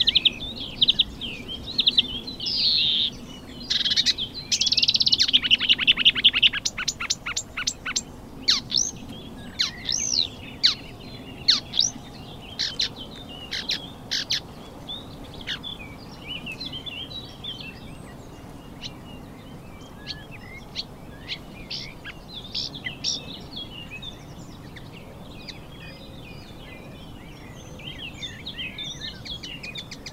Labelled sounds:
Marsh Warbler (Acrocephalus palustris)
- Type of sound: song